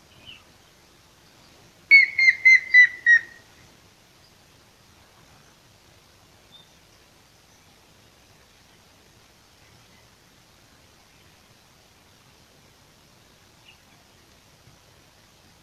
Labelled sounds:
Grey-headed Woodpecker (Picus canus)